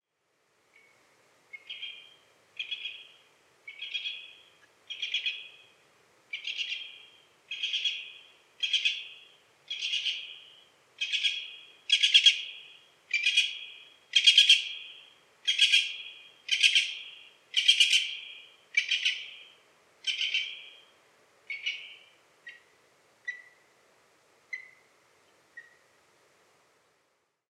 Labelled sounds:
Grey-headed Woodpecker (Picus canus)
- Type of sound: flight call
- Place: Norum, Robertsfors Ö, Robertsfors Municipality, Västerbottens län, Sweden
- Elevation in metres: 0
- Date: 2023-10-19 07:30